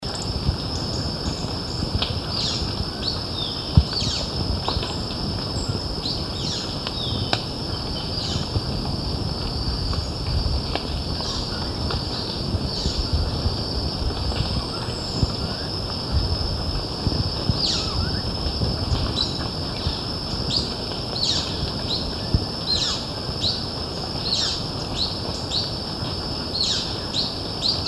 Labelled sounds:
Slaty Antwren (Myrmotherula schisticolor)
- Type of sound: call
- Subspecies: interior
- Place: Morona-Santiago: w-slope Cord. de Cutucú, Ecuador
- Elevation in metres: 1790
- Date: 2002-08-17 15:40